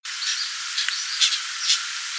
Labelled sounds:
Pied Imperial Pigeon (Ducula bicolor)
- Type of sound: call
- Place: West Coast Park, Singapore
- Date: 2020-03-18 11:12
- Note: Other calls uploaded at the same location on same day by me are all from the same flock of 10+ pigeons, but I am not sure if the same individual was the one calling. Very poor recordings of some dollarbird-like calls that were very intermittenly uttered by the birds, hence the extremely short sound clips